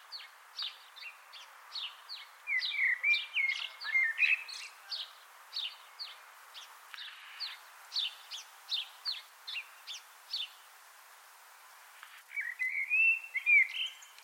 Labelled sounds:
Common Blackbird (Turdus merula)
- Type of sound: song